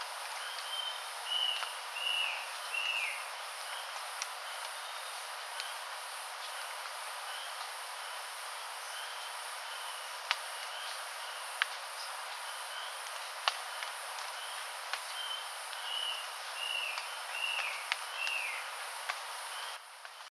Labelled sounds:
Brush Cuckoo (Cacomantis variolosus)
- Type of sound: song